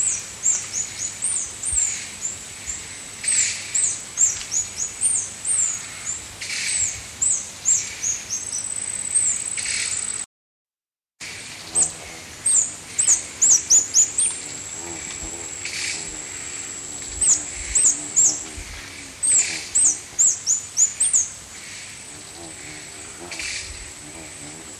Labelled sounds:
Reddish Hermit (Phaethornis ruber)
- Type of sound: song